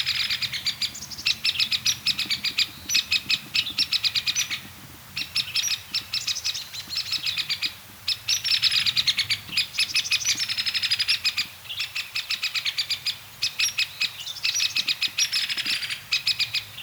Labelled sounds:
Hairy Woodpecker (Leuconotopicus villosus)
- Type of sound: call